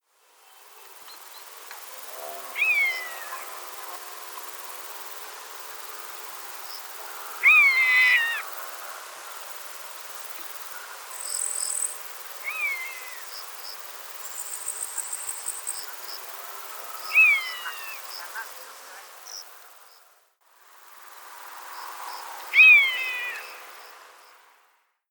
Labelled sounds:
Common Buzzard (Buteo buteo)
- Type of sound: flight call
- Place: Badia Calavena, Verona, Veneto, Italy
- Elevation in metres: 440
- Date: 2012-08-14 16:00